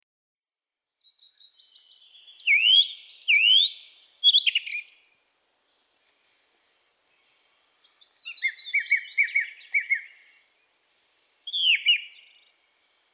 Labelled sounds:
Song Thrush (Turdus philomelos)
- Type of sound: song
- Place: Furnes, Hosbjor, county of Hedmark, Norway
- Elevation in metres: 420
- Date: 2013-05-18 13:30